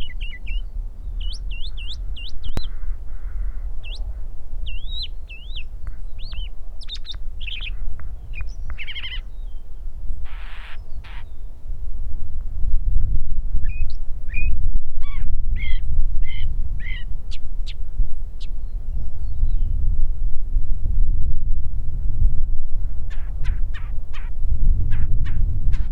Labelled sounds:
Northern Mockingbird (Mimus polyglottos)
- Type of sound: song